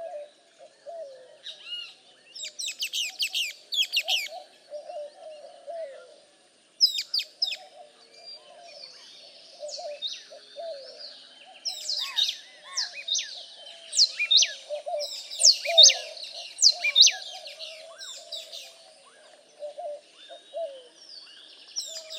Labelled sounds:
Social Flycatcher (Myiozetetes similis)
- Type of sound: call